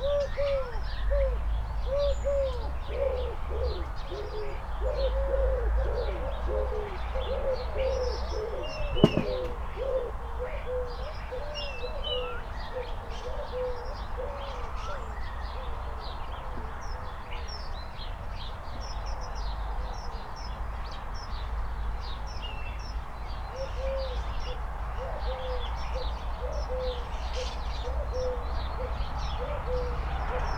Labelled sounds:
Eurasian Collared Dove (Streptopelia decaocto)